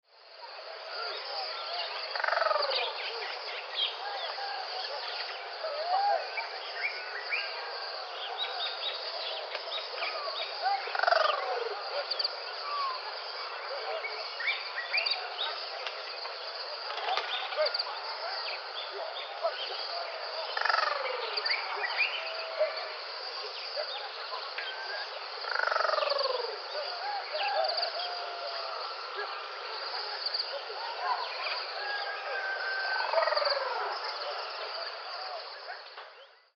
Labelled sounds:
Mourning Collared Dove (Streptopelia decipiens)
- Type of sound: call
- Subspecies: perspicillata
- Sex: female, male
- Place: Magunga, Homa Bay, Kenya
- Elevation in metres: 1360
- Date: 2015-10-26 17:45